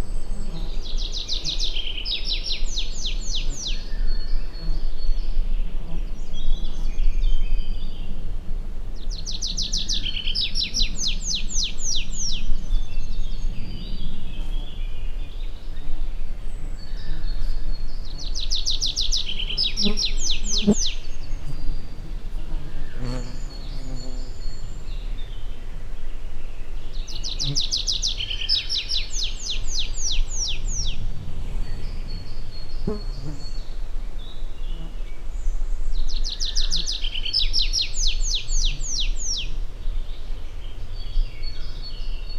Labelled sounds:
Tree Pipit (Anthus trivialis)
- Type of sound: song